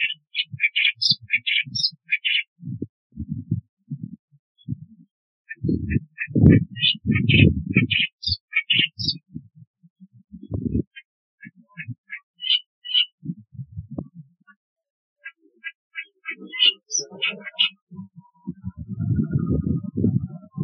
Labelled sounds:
Clamorous Reed Warbler (Acrocephalus stentoreus)
- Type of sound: song